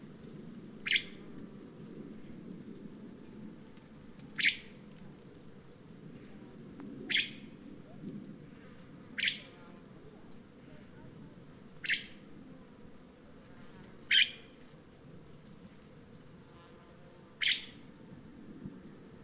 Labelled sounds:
California Thrasher (Toxostoma redivivum)
- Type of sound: call
- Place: Crystal Cove State Park, Orange County, California, United States
- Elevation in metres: 50
- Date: 2008-01-03 11:00